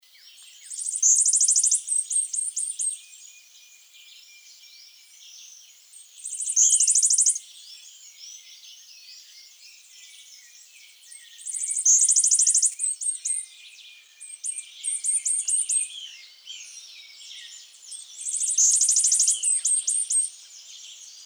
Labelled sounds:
Temminck's Seedeater (Sporophila falcirostris)
- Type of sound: song
- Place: Ubatuba, SP. Corcovado, Brazil
- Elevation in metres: 20
- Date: 1994-11-26 08:15